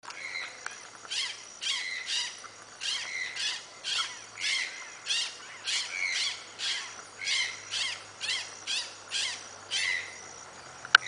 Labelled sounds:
Azure Jay (Cyanocorax caeruleus)
- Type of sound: call
- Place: Praia de Itaguaré, Bertioga-SP, Brazil
- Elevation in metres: 0
- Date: 2008-01-24 09:05